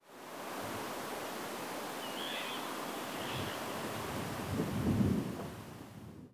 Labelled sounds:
Water Rail (Rallus aquaticus)
- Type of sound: nocturnal flight call
- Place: DEIFFELT Carrefour (near Gouvy), Luxembourg, Wallonie, Belgium
- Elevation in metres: 500
- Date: 2019-10-26 05:08
- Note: NFC recording Editing: amplify +20 db Reminds me of Black-Headed gull or a species of Tern